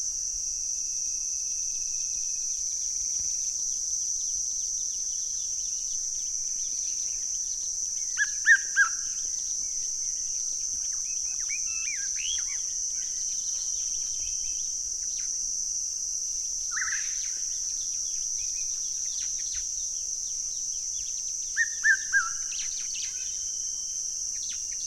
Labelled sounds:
Red-chested Cuckoo (Cuculus solitarius)
- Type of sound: call